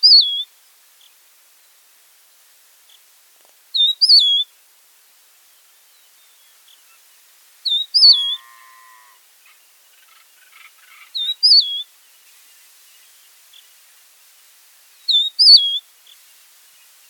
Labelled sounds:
Rufous-naped Lark (Mirafra africana)
- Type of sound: song